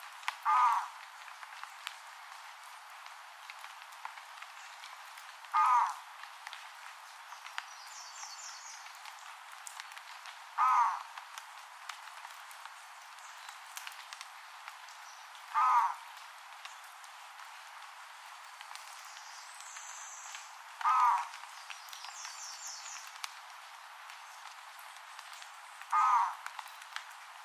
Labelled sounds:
Broad-billed Motmot (Electron platyrhynchum)
- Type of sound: song
- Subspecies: platyrhynchum
- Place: Mindo, Pichincha, Ecuador
- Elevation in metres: 1400
- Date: 2015-03-03 07:30